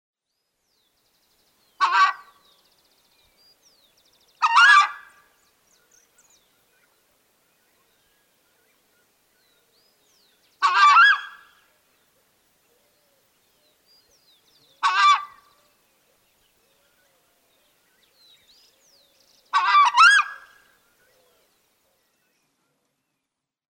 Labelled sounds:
Southern Screamer (Chauna torquata)
- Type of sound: alarm call
- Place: Estancia El Potrero (limite Norte), Gualeguaychu_Entre Rios, Argentina
- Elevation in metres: 45